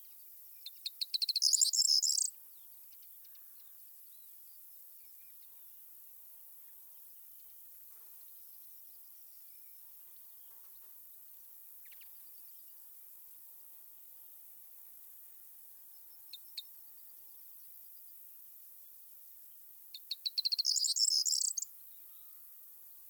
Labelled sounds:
Corn Bunting (Emberiza calandra)
- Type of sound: song